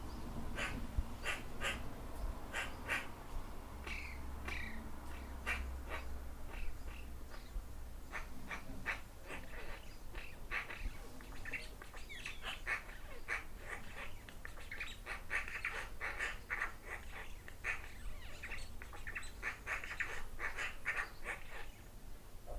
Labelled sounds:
Eurasian Magpie (Pica pica)
- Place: Kreisfreie Stadt Oldenburg (near Oldenburg), Niedersachsen, Germany
- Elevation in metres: 10
- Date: 2021-07-26 12:00